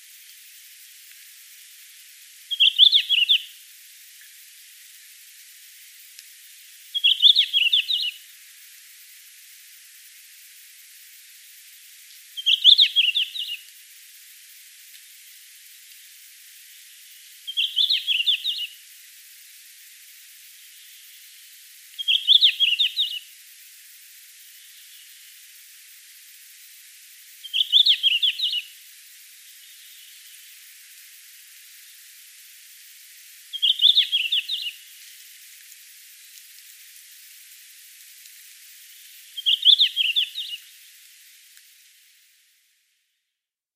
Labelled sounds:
Red-flanked Bluetail (Tarsiger cyanurus)
- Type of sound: song